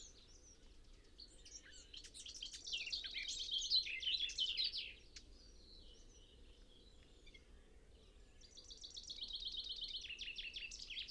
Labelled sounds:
Eurasian Blackcap (Sylvia atricapilla)
- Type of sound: song
- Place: Ryedale District (near Helperthorpe), North Yorkshire, England, United Kingdom
- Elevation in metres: 80
- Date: 2014-04-19 07:41